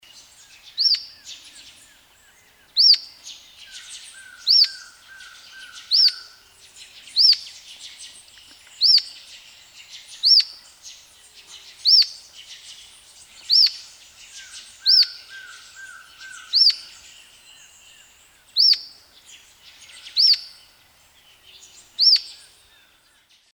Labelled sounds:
Rough-legged Tyrannulet (Phyllomyias burmeisteri)
- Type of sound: call
- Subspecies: burmeisteri
- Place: Intervales State Park. Carmo road, Brazil
- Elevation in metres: 750
- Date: 2002-08-11 07:57
- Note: Montane forest. Natural calls of bird 25-30 m up in a bare tree